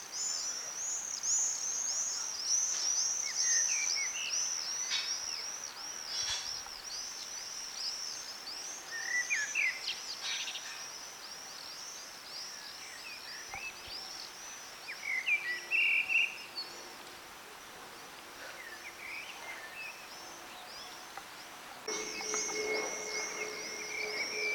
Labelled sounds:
Common Swift (Apus apus)